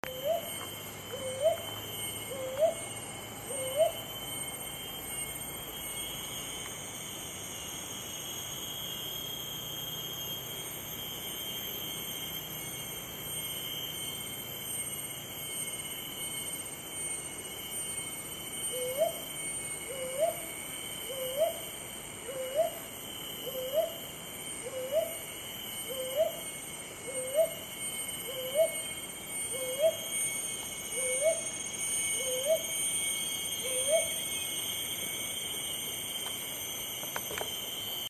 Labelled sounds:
Brown Hawk-Owl (Ninox scutulata)
- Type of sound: call
- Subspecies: scutulata
- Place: Sungai Congkak, Selangor, Malaysia
- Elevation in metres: 150
- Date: 2018-05-31 13:30